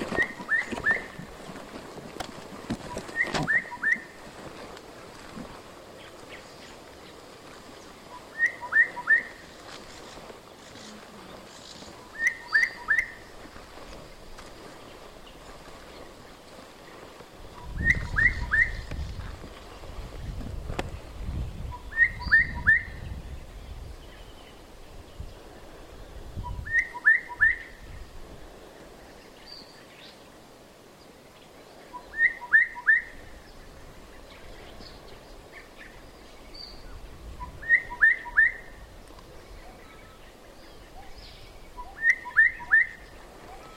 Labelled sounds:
Doherty's Bushshrike (Telophorus dohertyi)
- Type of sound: call
- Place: Ruhija, Bwindi Impenetrable Forest, Kisoro, Western Region, Uganda
- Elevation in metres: 2400
- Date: 2012-06-03 17:30